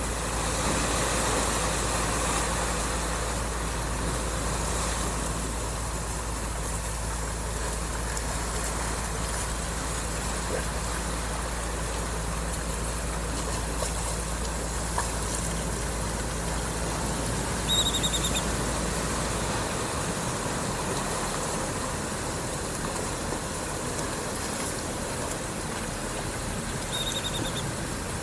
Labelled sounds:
Eurasian Whimbrel (Numenius phaeopus)
- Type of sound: begging call